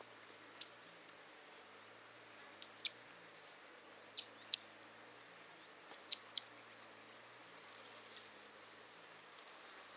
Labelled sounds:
Spotted Flycatcher (Muscicapa striata)
- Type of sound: call
- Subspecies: neumanni
- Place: Tugrug, Mankhan, Khovd, Mongolia
- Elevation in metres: 1300
- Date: 2022-08-26 09:00